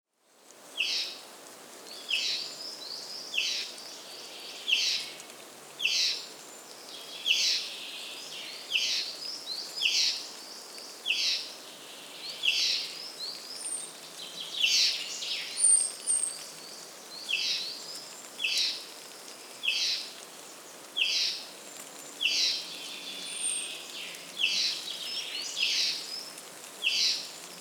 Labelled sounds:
Common Chaffinch (Fringilla coelebs)
- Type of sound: call
- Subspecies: transcaspia
- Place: Makarud, Mazandaran Province, Iran
- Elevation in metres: 1400
- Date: 2022-04-19 12:15